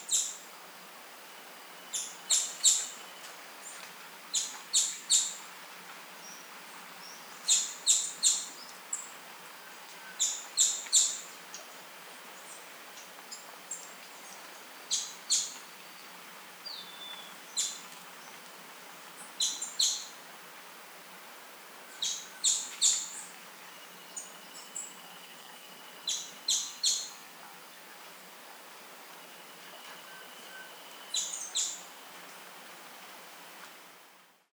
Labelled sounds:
Streak-capped Treehunter (Thripadectes virgaticeps)
- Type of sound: call